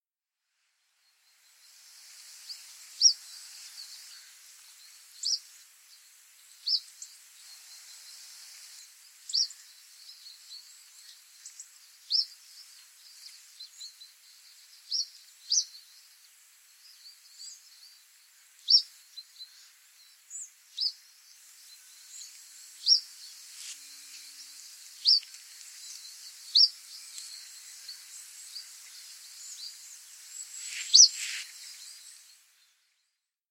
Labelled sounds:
Common Chiffchaff (Phylloscopus collybita)
- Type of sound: call
- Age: juvenile
- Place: Gänsbrunnen, Thal District, Canton of Solothurn, Switzerland
- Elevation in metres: 950
- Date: 2014-10-01 08:05